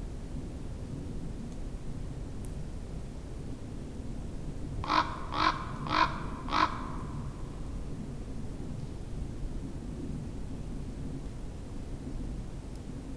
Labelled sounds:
Northern Raven (Corvus corax)